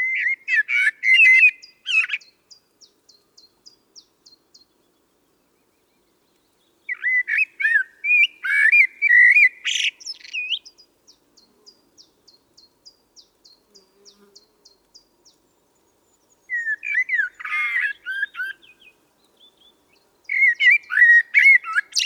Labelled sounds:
Common Blackbird (Turdus merula)
- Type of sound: song